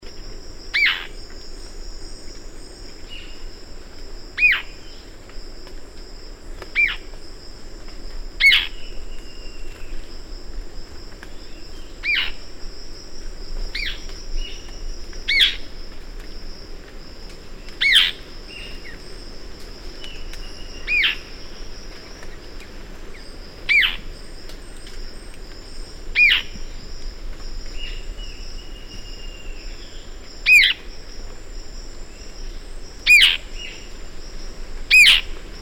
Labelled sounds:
White-browed Antbird (Myrmoborus leucophrys)
- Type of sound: song
- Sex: male
- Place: Cristalino Jungle Lodge, MT, Brazil
- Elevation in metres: 260
- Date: 2003-11-28 08:03